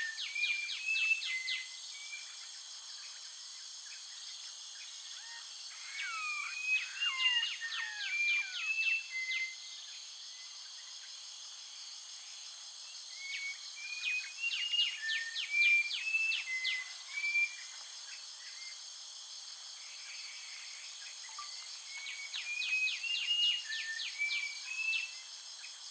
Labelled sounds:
Sooty-capped Babbler (Malacopteron affine)
- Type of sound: call